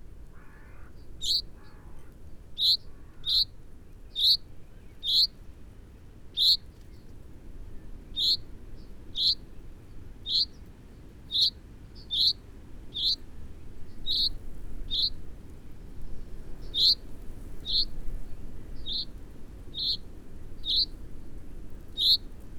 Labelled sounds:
Common Chaffinch (Fringilla coelebs)